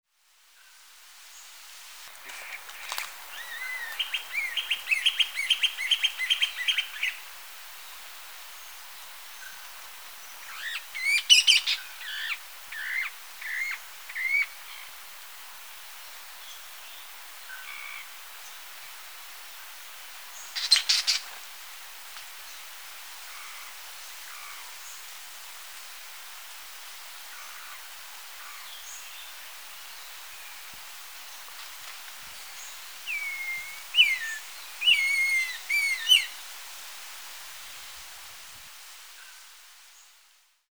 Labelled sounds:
Buff-bellied Puffbird (Notharchus swainsoni)
- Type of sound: duet, song
- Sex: female, male
- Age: adult
- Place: Sertão do Cantagalo, Angra dos Reis, RJ, Brazil
- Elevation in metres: 130
- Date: 2021-07-16 12:12